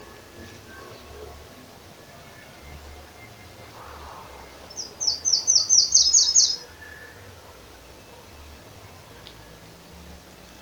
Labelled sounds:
Slate-throated Whitestart (Myioborus miniatus)
- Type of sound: song
- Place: Chiquinquirá, Boyacá, Colombia
- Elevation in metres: 2600
- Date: 2017-01-07 15:39
- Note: En compañia de mi hermanita Angélica Sofía. En un robledal en los cerros orientales del municipio de Chiquinquirá frente a la Terminal de Transportes